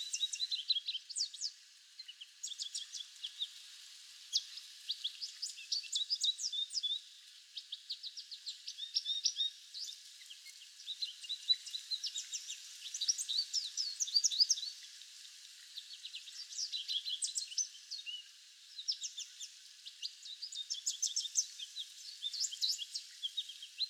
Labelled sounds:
American Goldfinch (Spinus tristis)
- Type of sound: song